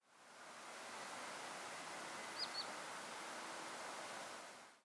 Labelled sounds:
Wood Sandpiper (Tringa glareola)
- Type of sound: nocturnal flight call
- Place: Tartu, Tartu City, Tartu maakond, Estonia
- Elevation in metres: 70
- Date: 2020-08-10 01:30